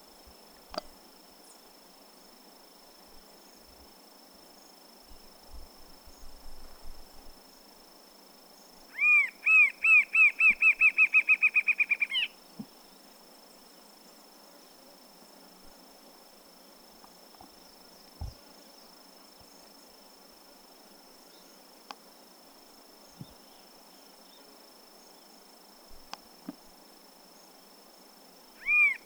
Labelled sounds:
Rufous-winged Antshrike (Thamnophilus torquatus)
- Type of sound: song